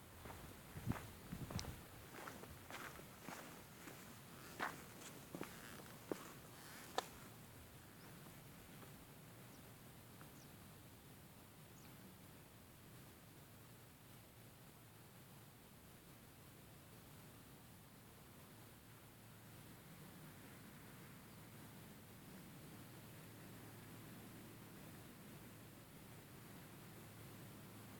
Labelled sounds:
Cream-colored Courser (Cursorius cursor)
- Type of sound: alarm call